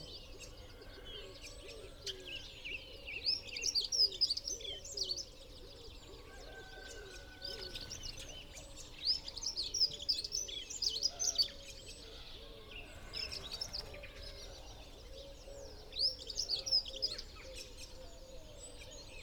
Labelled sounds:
Dunnock (Prunella modularis)
- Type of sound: call